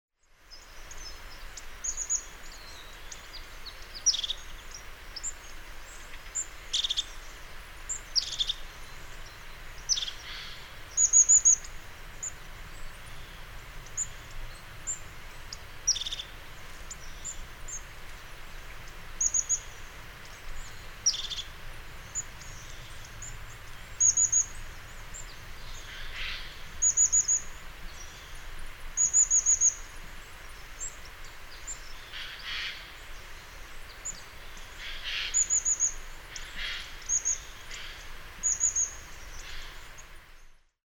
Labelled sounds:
European Crested Tit (Lophophanes cristatus)
- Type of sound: call
- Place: Treignes, Namur, Belgium
- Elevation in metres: 280
- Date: 2022-01-24 11:00